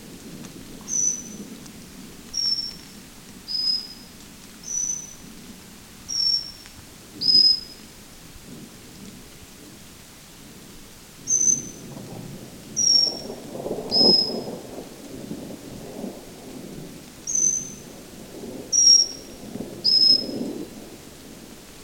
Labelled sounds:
Pygmy Cupwing (Pnoepyga pusilla)
- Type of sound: song
- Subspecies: rufa
- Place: Kecamatan Ciater, Kabupaten Subang, Jawa Barat, Indonesia
- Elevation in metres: 1600
- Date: 1997-11-27 15:00
- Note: One in ferns, close to ground. At primary forest edge, along road to the big crater. Distant thunderstorm